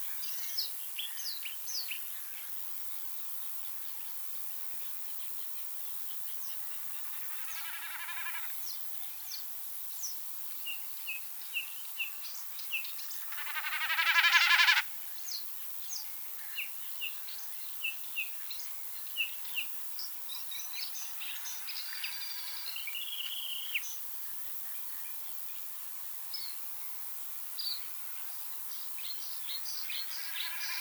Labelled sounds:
Common Snipe (Gallinago gallinago)